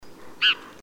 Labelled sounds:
Brown Shrike (Lanius cristatus)
- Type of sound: call
- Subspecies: cristatus
- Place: near Tsetserleg, Mongolia
- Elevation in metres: 2100
- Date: 2013-06-07 07:03
- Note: concerning Milvus linneatus